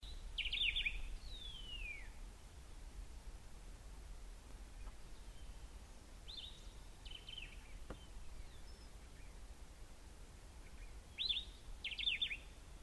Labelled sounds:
Sombre Greenbul (Andropadus importunus)
- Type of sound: call
- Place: Graaff-Reinet, Western District, Eastern Cape, South Africa
- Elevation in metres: 1000
- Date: 2017-02-01 07:30